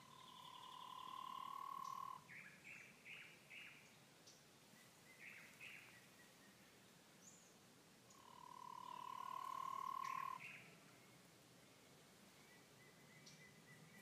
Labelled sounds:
White-breasted Tapaculo (Eleoscytalopus indigoticus)
- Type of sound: song